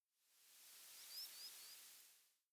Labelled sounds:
Common Sandpiper (Actitis hypoleucos)
- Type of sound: nocturnal flight call
- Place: Hov, Uppsala, Uppsala län, Sweden
- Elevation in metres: 30
- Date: 2020-08-01 01:08